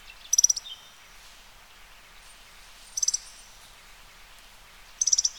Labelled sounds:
Rufous-breasted Accentor (Prunella strophiata)
- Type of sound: call
- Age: adult
- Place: Tangjiahe NR, Guangyuan, Sichuan, China
- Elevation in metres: 1400
- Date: 2020-11-10 08:10